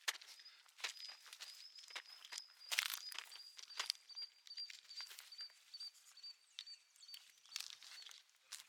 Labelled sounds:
Pied Puffbird (Notharchus tectus)
- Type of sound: song
- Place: Colosó, Sucre, Colombia
- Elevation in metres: 140
- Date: 2017-02-28 09:00